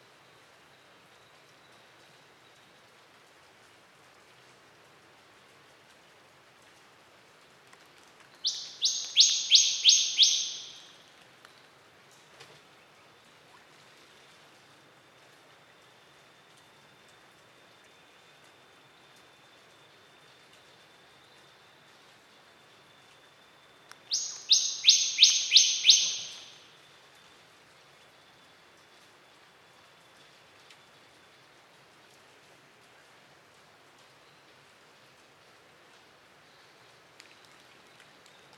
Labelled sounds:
Rufous Scrubbird (Atrichornis rufescens)